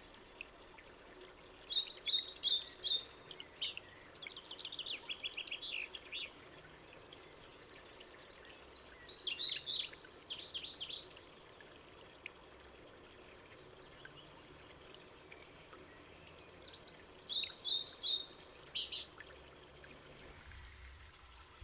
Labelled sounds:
European Pied Flycatcher (Ficedula hypoleuca)
- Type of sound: song